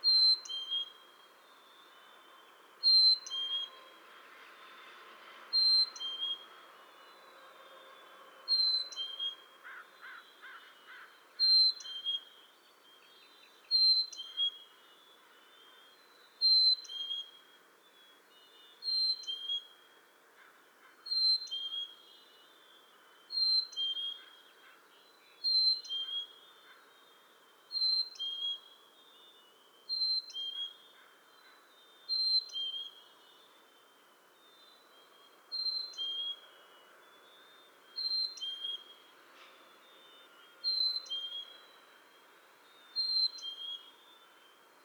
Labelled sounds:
Black-capped Chickadee (Poecile atricapillus)
- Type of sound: song